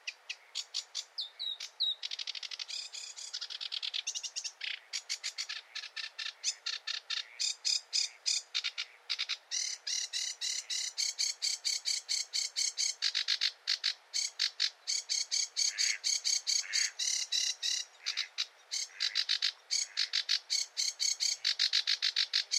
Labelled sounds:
Sedge Warbler (Acrocephalus schoenobaenus)
- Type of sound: song